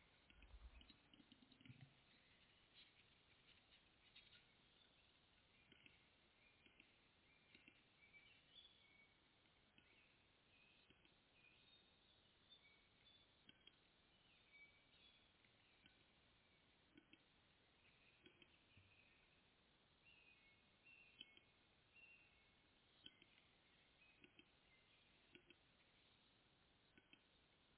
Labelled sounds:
Western Capercaillie (Tetrao urogallus)
- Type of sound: song